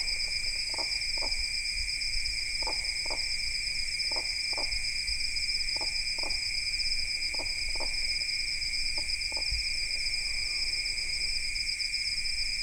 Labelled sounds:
Rote Boobook (Ninox rotiensis)
- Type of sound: song